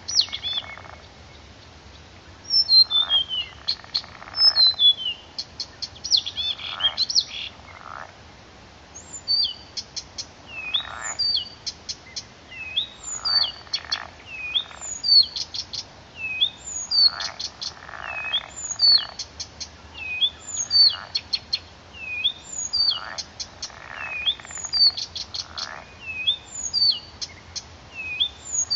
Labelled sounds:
Blyth's Reed Warbler (Acrocephalus dumetorum)
- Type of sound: song